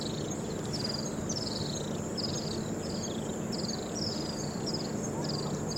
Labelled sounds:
Little Swift (Apus affinis)
- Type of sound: song
- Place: Hwange, Matabeleland North, Zimbabwe
- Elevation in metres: 950
- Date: 2014-11-16 17:00